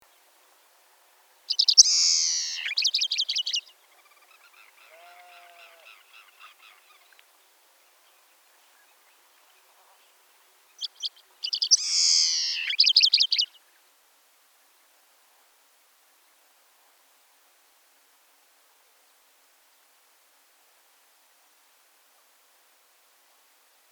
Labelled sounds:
Puna Pipit (Anthus brevirostris)
- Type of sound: song
- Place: Ondores, Junin, Peru
- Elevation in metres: 4100
- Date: 2009-11-19 10:00